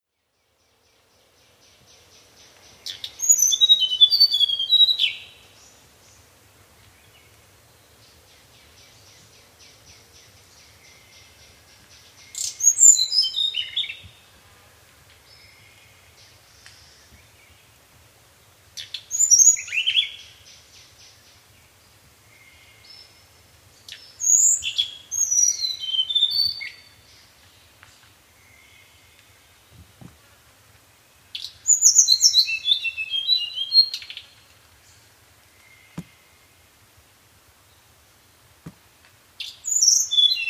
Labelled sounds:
Hill Blue Flycatcher (Cyornis whitei)
- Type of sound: song
- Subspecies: whitei
- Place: Khammouane Province, Laos
- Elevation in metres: 220
- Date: 2019-05-12 10:30